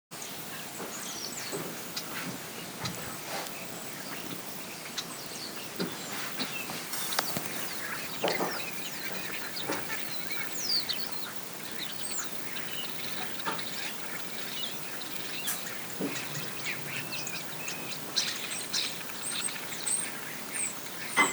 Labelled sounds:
Marsh Warbler (Acrocephalus palustris)
- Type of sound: call
- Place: Norwick on Unst, United Kingdom
- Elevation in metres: 40
- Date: 2021-09-13 18:00